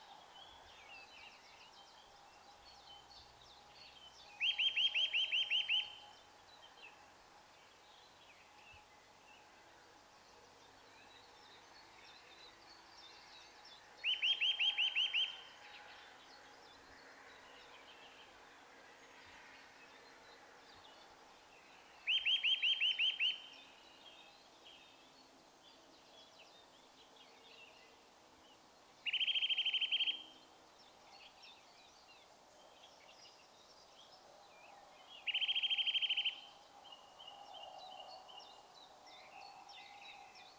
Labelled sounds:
Eurasian Nuthatch (Sitta europaea)